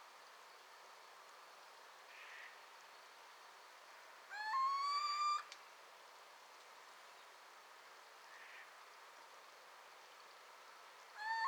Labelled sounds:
Little Owl (Athene noctua)
- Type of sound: song